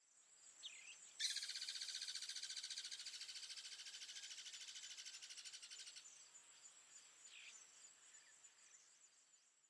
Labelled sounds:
Grey-headed Kingfisher (Halcyon leucocephala)
- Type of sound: call
- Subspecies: leucocephala
- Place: Lac Rose, Rufisque, Senegal
- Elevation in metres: 2
- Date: 2015-08-09 08:00
- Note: One of two adults near a young Greater Honeyguide which they were raising